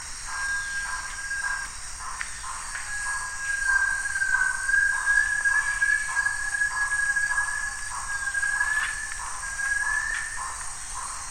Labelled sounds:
Variegated Tinamou (Crypturellus variegatus)
- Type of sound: song
- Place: Rio Cristalino Jungle Lodge, Mato Grosso, Brazil
- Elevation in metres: 200
- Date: 2005-07-24 17:45
- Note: ID certainty 90%. (Archiv. tape 374 side B track 34 seq. C)